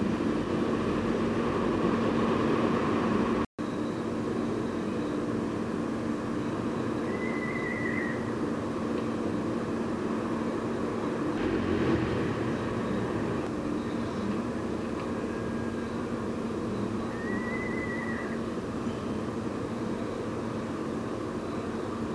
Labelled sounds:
Western Barn Owl (Tyto alba)
- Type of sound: call